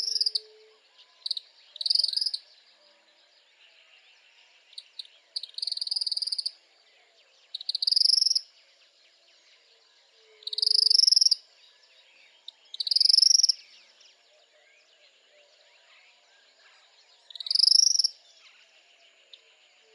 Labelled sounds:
Tropical Kingbird (Tyrannus melancholicus)
- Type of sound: dawn song